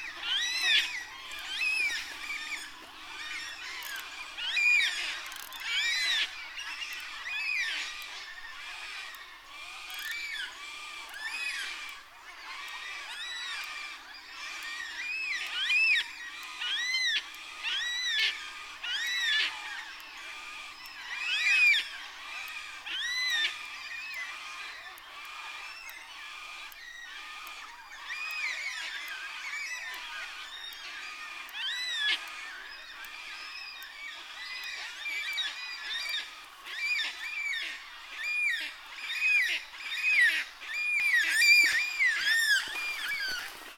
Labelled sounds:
Yellow-tailed Black Cockatoo (Zanda funerea)